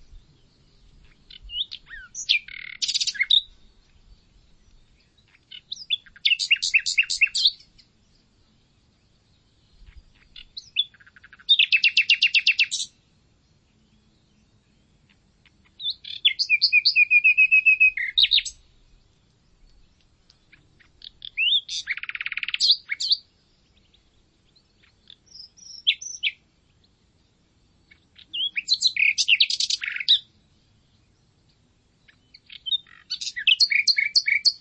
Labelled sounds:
Common Nightingale (Luscinia megarhynchos)
- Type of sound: song